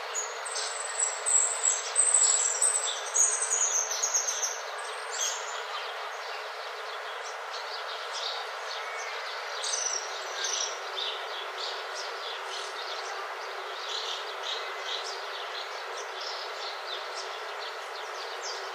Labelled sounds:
Little Swift (Apus affinis)
- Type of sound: flight call